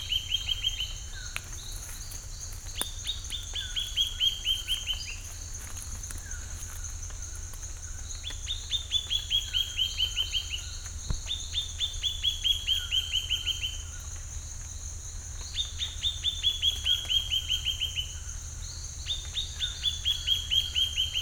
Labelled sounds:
Scaly-throated Leaftosser (Sclerurus guatemalensis)
- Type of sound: song